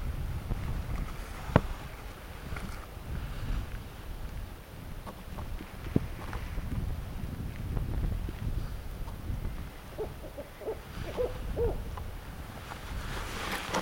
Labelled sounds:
Fulvous Owl (Strix fulvescens)
- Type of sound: song